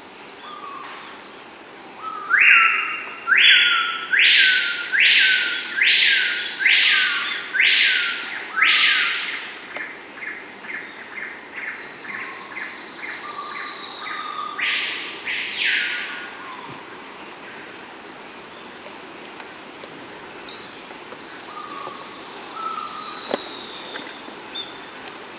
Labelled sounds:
Red-billed Pied Tanager (Lamprospiza melanoleuca)
- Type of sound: call